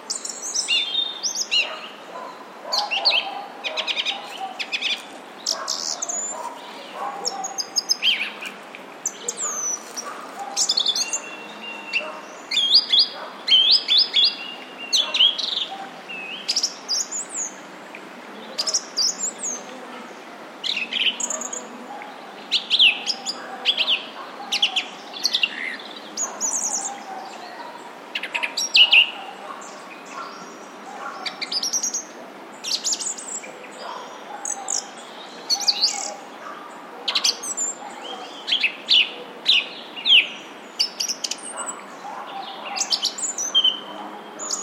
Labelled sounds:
Song Thrush (Turdus philomelos)
- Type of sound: song